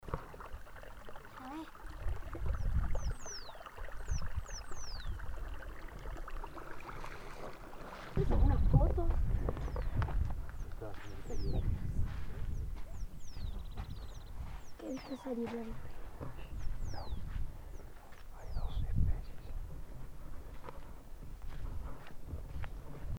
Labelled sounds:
Band-tailed Sierra Finch (Porphyrospiza alaudina)
- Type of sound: song
- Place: A 8 km al NE de Lagunillas, Ruta 7, Jujuy, Argentina
- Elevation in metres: 3500
- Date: 2012-02-13 17:00